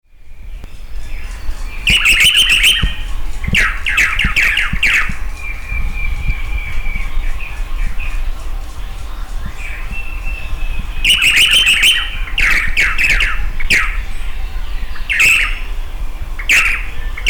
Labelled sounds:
Blue Manakin (Chiroxiphia caudata)
- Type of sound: song
- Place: Hotel Donati, Itatiaia NP, Rio de Janeiro state, Brazil
- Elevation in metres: 950
- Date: 2003-10-27